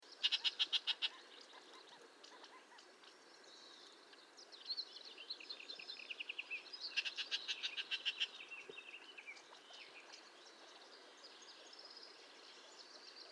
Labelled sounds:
Bullock's Oriole (Icterus bullockii)
- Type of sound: call
- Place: Mike's Sky Rancho, Sierra San Pedro Martir, Baja California, Mexico
- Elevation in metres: 1200
- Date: 2021-05-18 06:54